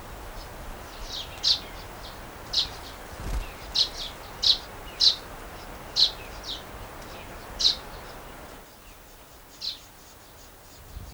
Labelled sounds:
Brown-bellied Swallow (Orochelidon murina)
- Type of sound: call